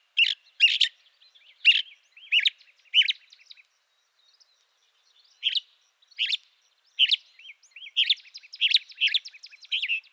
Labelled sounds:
Northern Mockingbird (Mimus polyglottos)
- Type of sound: song